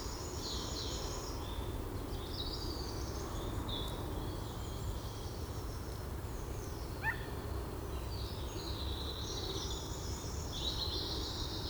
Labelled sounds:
Lady Amherst's Pheasant (Chrysolophus amherstiae)
- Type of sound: call